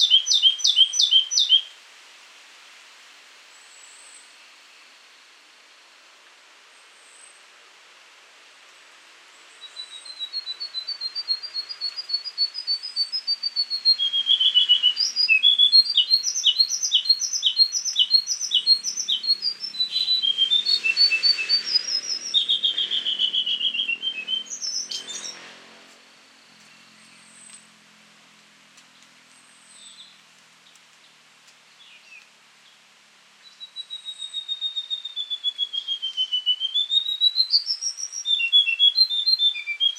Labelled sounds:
White-browed Shortwing (Brachypteryx montana)
- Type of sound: song